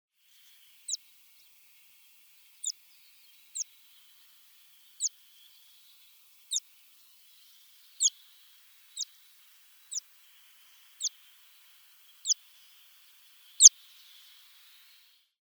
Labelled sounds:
Buff-bellied Pipit (Anthus rubescens)
- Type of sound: flight call
- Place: Fiesta Island, San Diego, California, United States
- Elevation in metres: 0
- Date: 2012-11-27 07:37